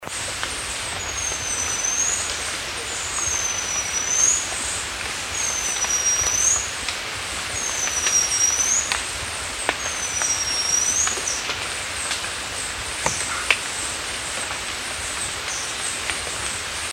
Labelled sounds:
Andean Laniisoma (Laniisoma buckleyi)
- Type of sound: song
- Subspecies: buckleyi
- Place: Morona-Santiago: w-slope Cord. de Cutucú, Ecuador
- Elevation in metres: 1270
- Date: 2002-08-14 07:55